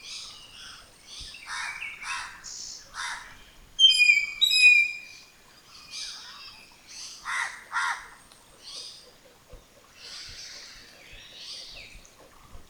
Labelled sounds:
Southern Hill Myna (Gracula indica)
- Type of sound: call
- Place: Pullengode, Malappuram, Kerala, India
- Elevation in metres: 70
- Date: 2019-03-17 09:22